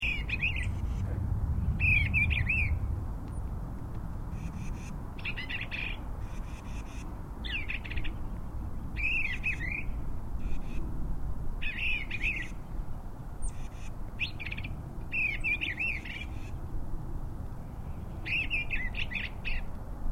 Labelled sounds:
Eastern Bluebird (Sialia sialis)
- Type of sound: song
- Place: University of Connecticut-Storrs (near STORRS MANSFIELD), Tolland, Connecticut, United States
- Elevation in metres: 190
- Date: 2014-03-06 17:00